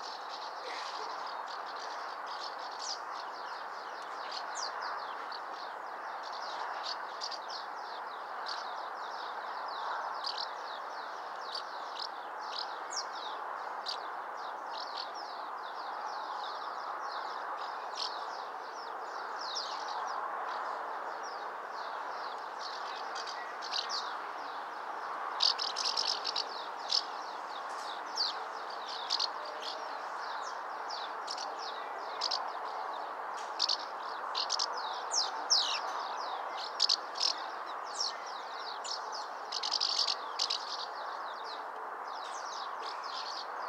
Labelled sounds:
Common House Martin (Delichon urbicum)
- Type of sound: flight call